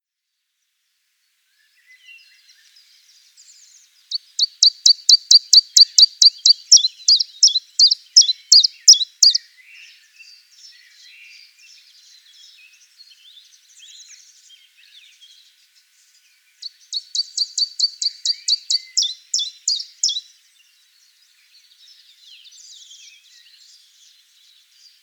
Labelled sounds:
Common Chiffchaff (Phylloscopus collybita)
- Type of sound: song
- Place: Makkum, Súdwest Fryslân, Friesland, Netherlands
- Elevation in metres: 0
- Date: 2017-04-08 9:30